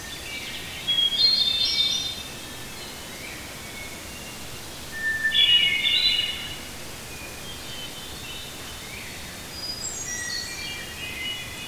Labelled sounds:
Hermit Thrush (Catharus guttatus)